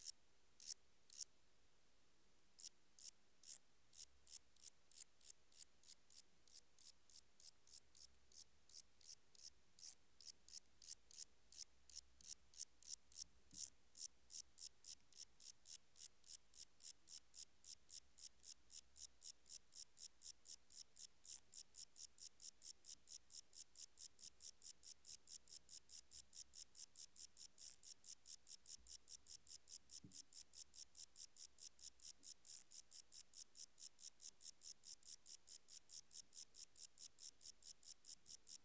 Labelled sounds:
Metrioptera saussuriana
- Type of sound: calling song